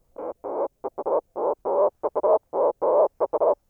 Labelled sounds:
Antarctic Prion (Pachyptila desolata)
- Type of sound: call
- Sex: male
- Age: adult
- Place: Verte Island, France
- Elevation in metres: 30
- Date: 2017-12-29 23:00
- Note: Call from a bachelor male spontaneously vocalizing from its burrow Recorded at the entrance of the burrow No modification